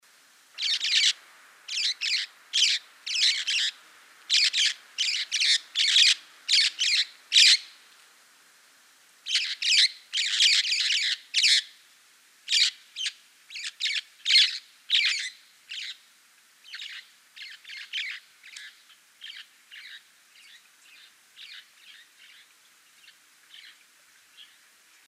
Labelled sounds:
Scaly-headed Parrot (Pionus maximiliani)
- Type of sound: flight call
- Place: Achira, Samaipata, Santa Cruz, Bolivia
- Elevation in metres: 1570
- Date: 2021-02-18 17:10
- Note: DCB 821-3